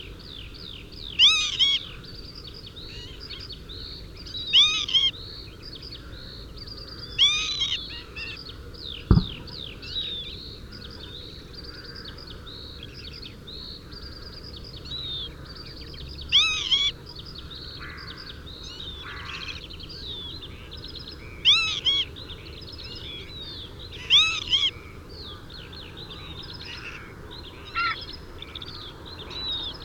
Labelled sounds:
Northern Lapwing (Vanellus vanellus)